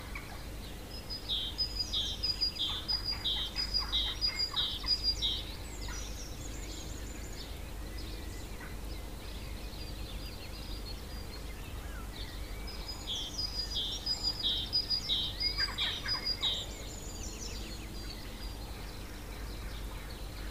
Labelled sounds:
Great Tit (Parus major)
- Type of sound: call
- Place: Roosendaal, Roosendaal, Noord-Brabant, Netherlands
- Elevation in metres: 10
- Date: 2020-04-19 06:24